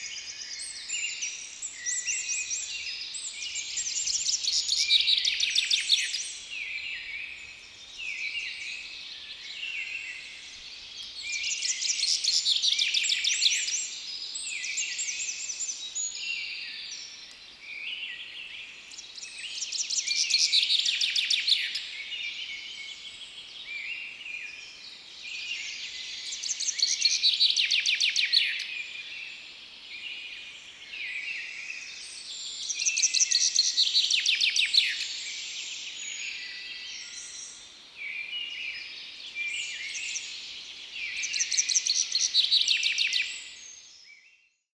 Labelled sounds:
Common Chaffinch (Fringilla coelebs)
- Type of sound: song